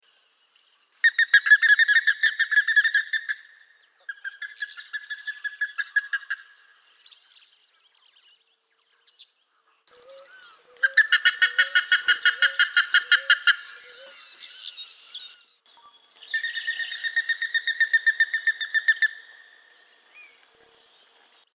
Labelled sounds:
Plumbeous Ibis (Theristicus caerulescens)
- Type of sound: call
- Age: adult
- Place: Laney Rickman Nature Reserve, Beni Department, Bolivia
- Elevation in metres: 150
- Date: 2021-11-09 06:49
- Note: pair taking off; interval shortened at 0:10, could be a different bird; shortened at 0:16, calling in flight